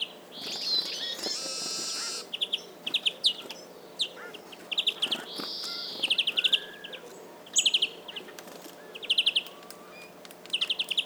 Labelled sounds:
European Greenfinch (Chloris chloris)
- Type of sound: call